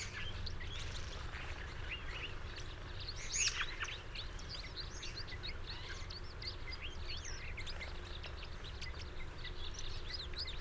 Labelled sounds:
Red Crossbill (Loxia curvirostra)
- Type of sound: call